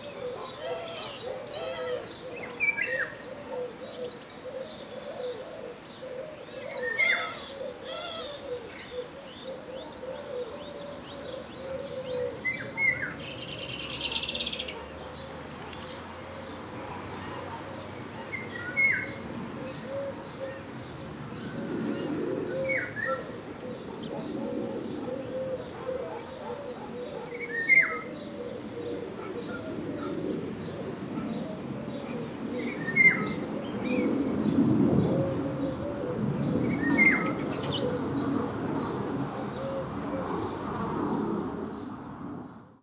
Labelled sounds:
Eurasian Golden Oriole (Oriolus oriolus)
- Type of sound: song